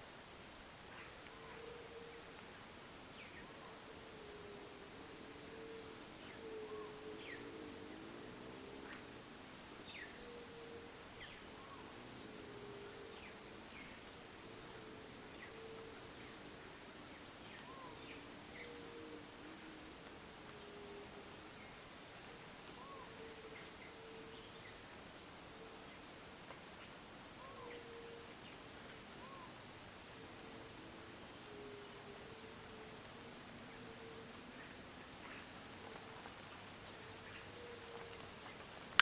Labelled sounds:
Collared Forest Falcon (Micrastur semitorquatus)